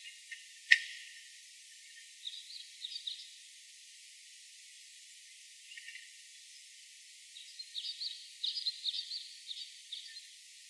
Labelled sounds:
Black-winged Snowfinch (Montifringilla adamsi)
- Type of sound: call